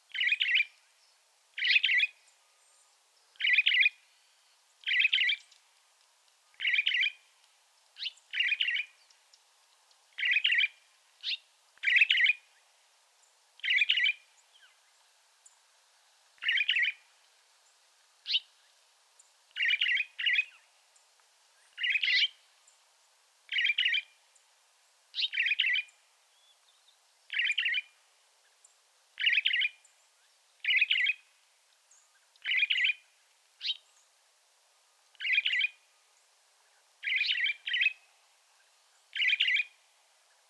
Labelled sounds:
Crissal Thrasher (Toxostoma crissale)
- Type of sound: call